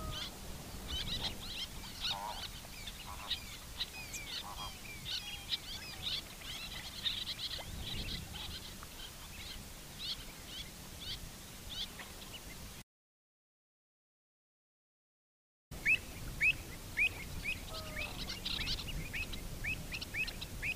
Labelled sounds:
Little Tern (Sternula albifrons)